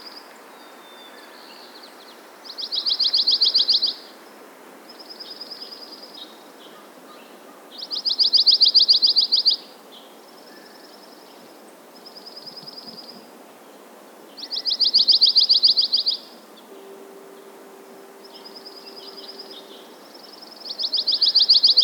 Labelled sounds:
Dark-eyed Junco (Junco hyemalis)
- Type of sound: song